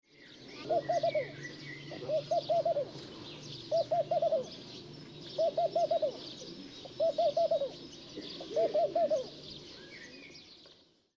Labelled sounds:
Laughing Dove (Spilopelia senegalensis)
- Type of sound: song
- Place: Khar Turan National Park (near Biyārjomand), Shahrud, Semnan, Iran
- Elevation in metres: 1100
- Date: 2017-04-18 07:30